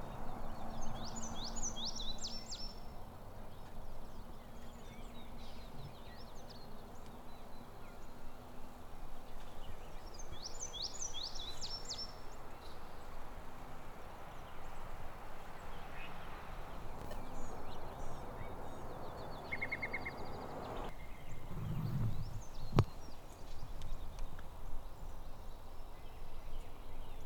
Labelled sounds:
Indigo Bunting (Passerina cyanea)
- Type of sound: song
- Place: South Carolina (near Travelers Rest), Greenville County, South Carolina, United States
- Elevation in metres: 300
- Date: 2017-05-09 08:00
- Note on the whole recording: Looking for id on clear steady pitch song. First heard at 16.1 - 18.5 sec. Most clearly seen in the sonogram at 57.5-59.8 seconds. With pauses from 7-10 secs. The song has 7 or 8 elements in 4 phrases; three short introductory notes, two identical upslurred elements, a slightly modified upslur, and finishing with two short identical elements. At the end of the recording two birds start to sing in a slight offset. Habitat is trees in open land. Young scrub and forest. Bird off the ground in tree at middle to top story. Early morning temps ~60 and full sun. Thanks, Gary